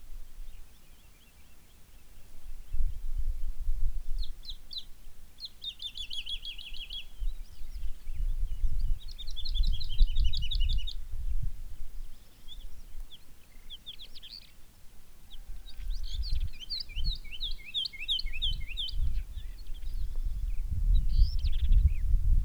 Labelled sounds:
Woodlark (Lullula arborea)
- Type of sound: song